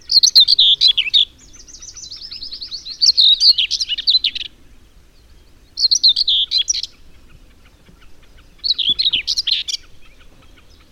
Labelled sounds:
Common Whitethroat (Curruca communis)
- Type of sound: song